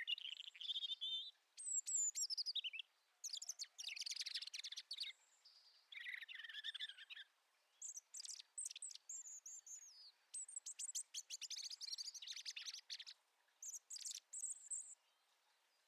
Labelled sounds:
European Robin (Erithacus rubecula)